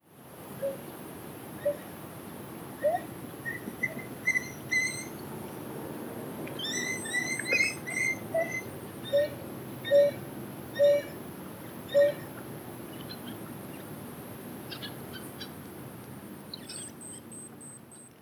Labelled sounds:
Grey-headed Swamphen (Porphyrio poliocephalus)
- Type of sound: call
- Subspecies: viridis
- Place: That Luang (south), Vientiane Prefecture, Laos
- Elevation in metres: 170
- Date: 2020-08-30 09:00